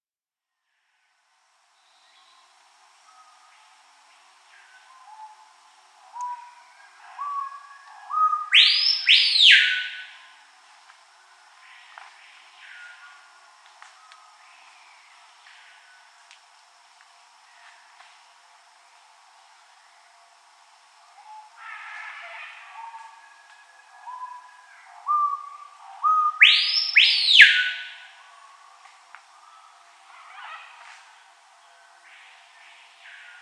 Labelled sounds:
Screaming Piha (Lipaugus vociferans)
- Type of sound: song
- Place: Cocha Camungo, Madre de Dios, Peru
- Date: 2009-07-25 12:00
- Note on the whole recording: ID certainty 100%. (Archiv. tape 544 side A track 128 seq. A)